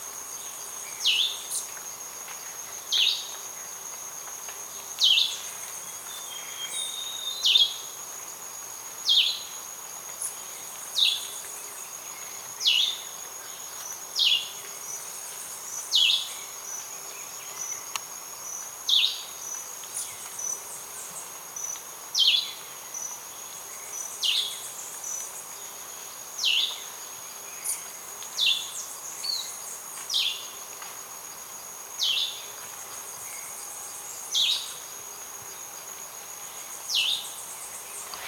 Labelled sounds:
Chivi Vireo (Vireo chivi)
- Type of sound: song
- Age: adult
- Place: Colibri Trail, Rio Ayampe Reserve, Manabí Province, Ecuador
- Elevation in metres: 30
- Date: 2021-12-19 09:00
- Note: About 20m away in lowland tropical forest